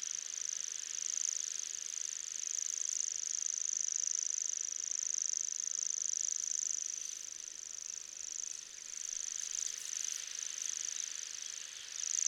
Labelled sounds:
Common Grasshopper Warbler (Locustella naevia)
- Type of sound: song